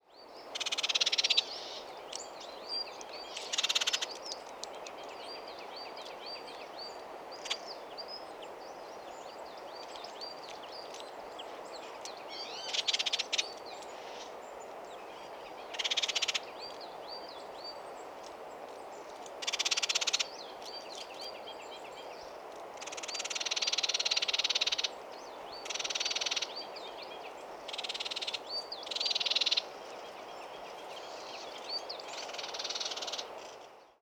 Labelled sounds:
Krüper's Nuthatch (Sitta krueperi)
- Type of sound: call
- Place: Pozantı, Adana, Turkey
- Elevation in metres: 1700
- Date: 2020-12-17 10:15